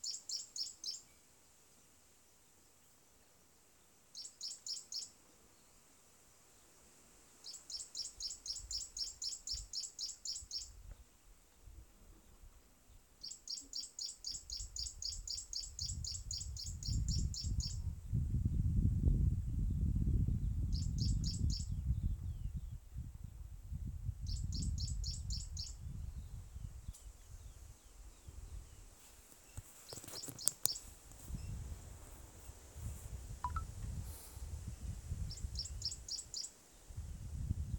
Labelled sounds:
Tawny-flanked Prinia (Prinia subflava)
- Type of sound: call